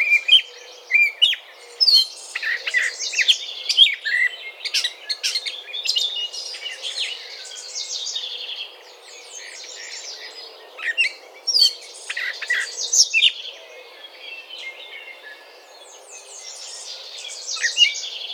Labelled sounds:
Grey Catbird (Dumetella carolinensis)
- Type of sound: song